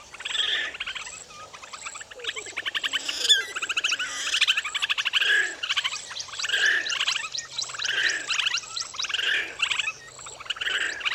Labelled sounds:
Black Crake (Zapornia flavirostra)
- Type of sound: song